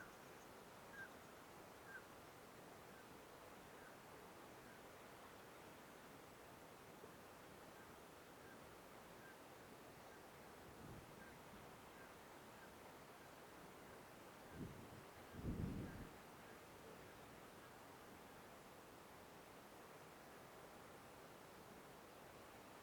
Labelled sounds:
Common Scoter (Melanitta nigra)